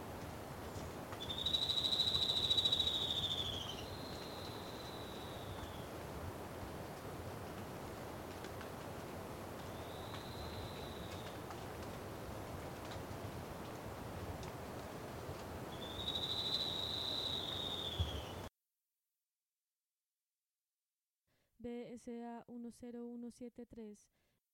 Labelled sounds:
Slaty-crowned Antpitta (Grallaricula nana)
- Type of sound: song